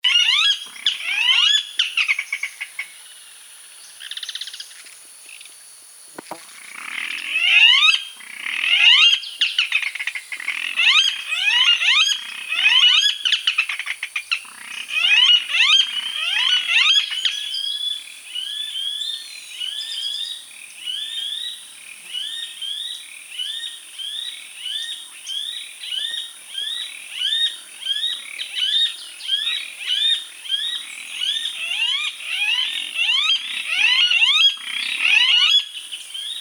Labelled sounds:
Blackish Rail (Pardirallus nigricans)
- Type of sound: call
- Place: Reserva Ecológica de Guapi Açu (REGUA), RJ, Brazil
- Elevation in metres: 30
- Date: 2017-10-12 10:30
- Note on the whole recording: Two individuals (pairs?) calling back and forth, the closest about 10ft away and the far bird about 60ft away